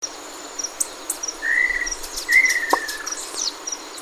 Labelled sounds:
Small-billed Tinamou (Crypturellus parvirostris)
- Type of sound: song
- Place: Montanha, Espírito Santo, Brazil
- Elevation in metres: 190
- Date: 2018-03-06 15:00
- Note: FCF2383 - Fonoteca Casa da Floresta